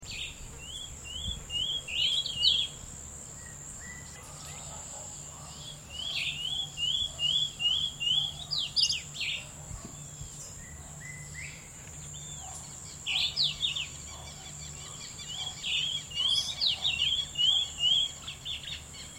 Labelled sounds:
Scrub Greenlet (Hylophilus flavipes)
- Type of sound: song
- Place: El Chiru, Cocle Province, Panama
- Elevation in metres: 50
- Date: 2010-06-30 8:30